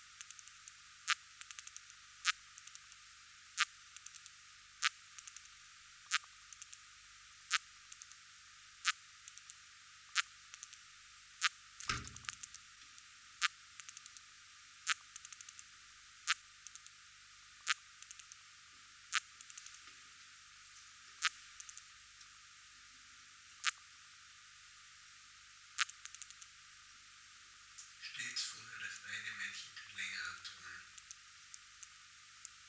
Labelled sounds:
Sickle-bearing Bush-cricket (Phaneroptera falcata)
- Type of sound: calling song